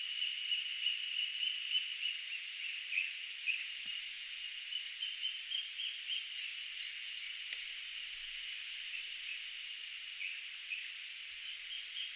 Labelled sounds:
Lesser Woodcreeper (Xiphorhynchus fuscus)
- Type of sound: song